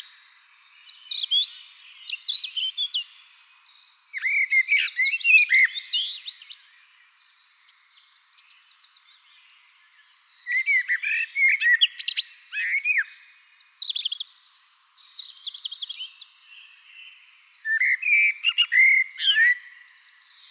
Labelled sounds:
Common Blackbird (Turdus merula)
- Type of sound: song